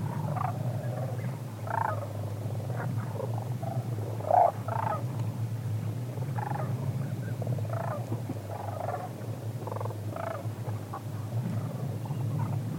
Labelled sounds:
Sandhill Crane (Antigone canadensis)
- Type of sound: call